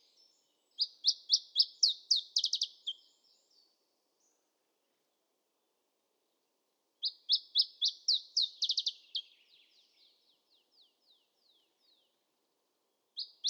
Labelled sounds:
Iberian Chiffchaff (Phylloscopus ibericus)
- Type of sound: song